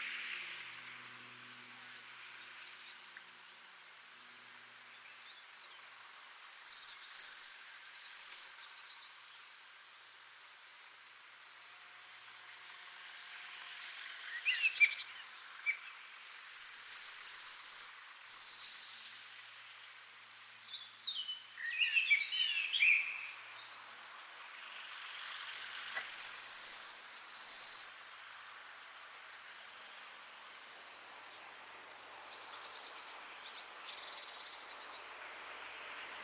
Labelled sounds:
Yellowhammer (Emberiza citrinella)
- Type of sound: song